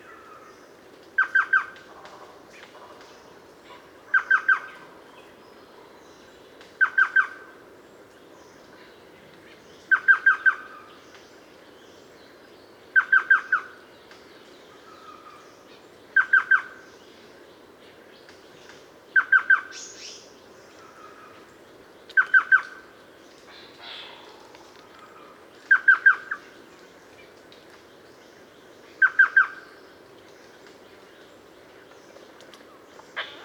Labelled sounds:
Orange-breasted Trogon (Harpactes oreskios)
- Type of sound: song